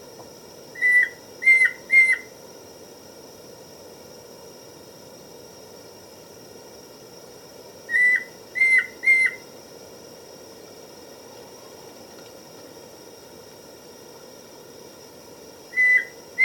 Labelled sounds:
White-bellied Antpitta (Grallaria hypoleuca)